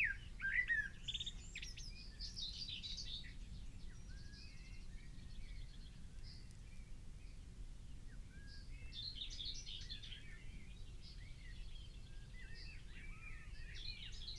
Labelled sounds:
Common Blackbird (Turdus merula)